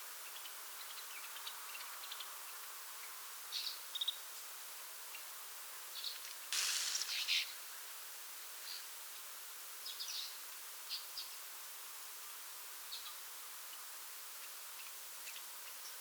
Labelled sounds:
Snow Bunting (Plectrophenax nivalis)